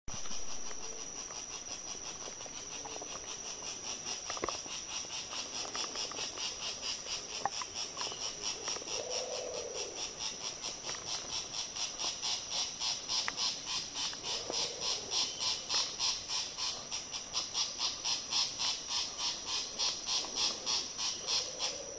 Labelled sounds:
Rennell Shrikebill (Clytorhynchus hamlini)
- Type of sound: call, song
- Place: Rennell and Bellona Province, Solomon Islands
- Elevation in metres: 30
- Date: 2015-05-10 09:30
- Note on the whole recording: Three birds here, scolding and then one singing as they interacted in a tall tree, seems not uncommon but forest dependent. The island is being badly damaged by logging